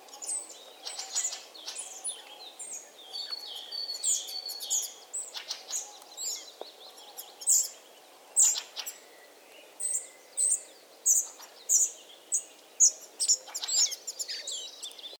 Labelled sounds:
Spotted Flycatcher (Muscicapa striata)
- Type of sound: song